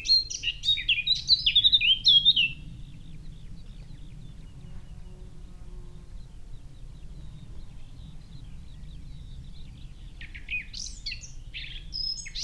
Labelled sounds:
Eurasian Blackcap (Sylvia atricapilla)
- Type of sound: song